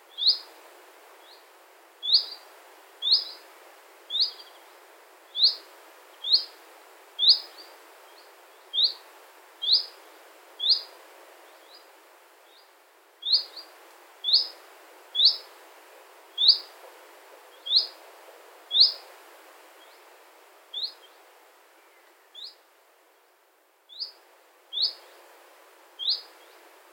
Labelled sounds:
Common Chiffchaff (Phylloscopus collybita)
- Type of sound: call